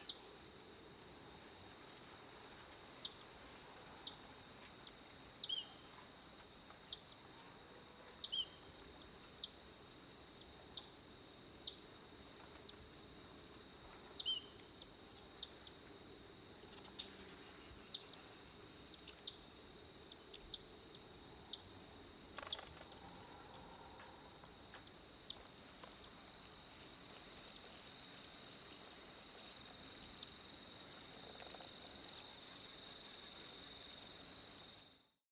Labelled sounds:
Eastern Phoebe (Sayornis phoebe)